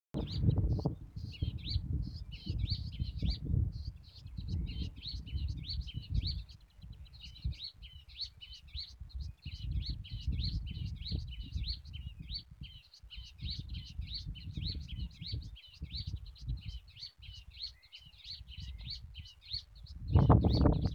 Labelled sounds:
Bronzy Sunbird (Nectarinia kilimensis)
- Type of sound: song
- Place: kwakilusu, oloitoktok, Kenya
- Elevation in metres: 1400
- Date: 2017-07-02 13:38